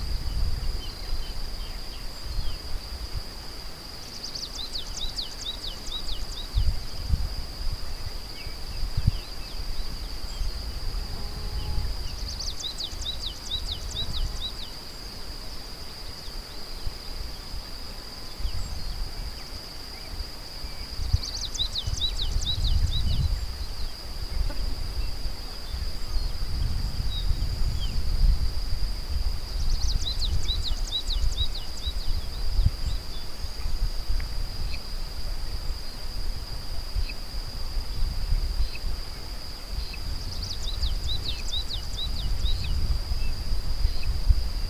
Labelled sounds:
Stripe-tailed Yellow Finch (Sicalis citrina)